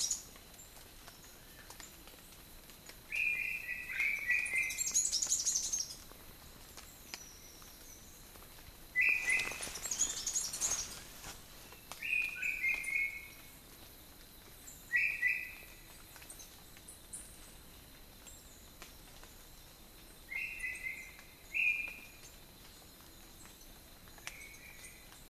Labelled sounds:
Brown Tinamou (Crypturellus obsoletus)
- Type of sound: song